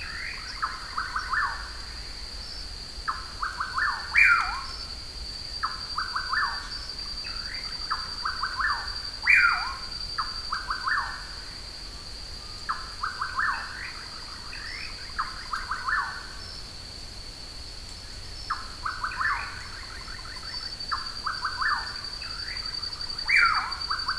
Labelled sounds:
Pauraque (Nyctidromus albicollis)
- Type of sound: song